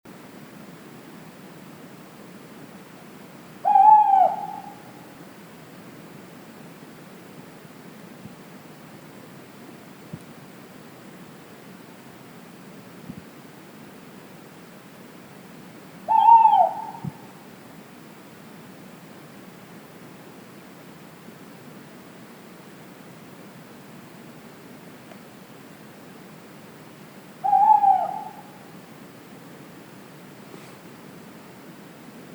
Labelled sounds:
Tawny Owl (Strix aluco)
- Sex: male
- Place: Chã, Montalegre, Vila Real, Portugal
- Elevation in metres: 850
- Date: 2015-08-28 05:00